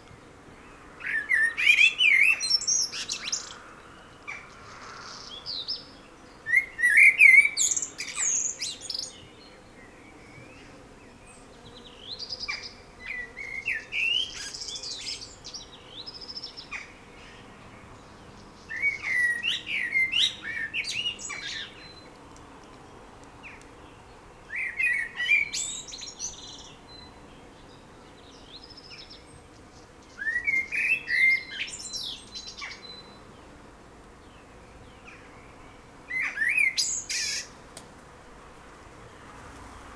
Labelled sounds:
Common Blackbird (Turdus merula)
- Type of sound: song